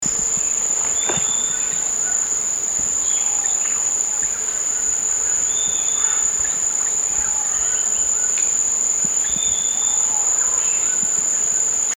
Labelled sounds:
Finsch's Euphonia (Euphonia finschi)
- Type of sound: song
- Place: Amajari, State of Roraima, Brazil
- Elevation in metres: 130
- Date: 2019-02-02 07:30